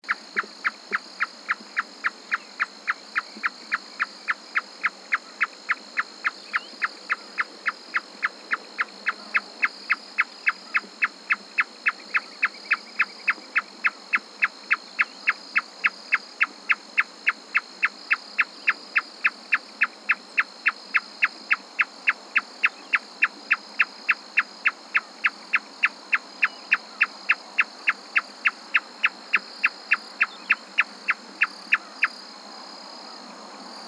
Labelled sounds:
Marsh Tapaculo (Scytalopus iraiensis)
- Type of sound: song
- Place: Morro do Pilar, Minas Gerais, Brazil
- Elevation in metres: 750
- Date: 2013-12-20 07:30